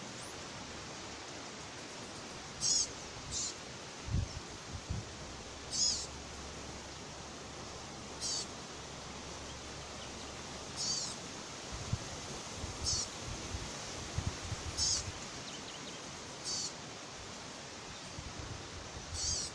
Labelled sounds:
Red-legged Honeycreeper (Cyanerpes cyaneus)
- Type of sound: begging call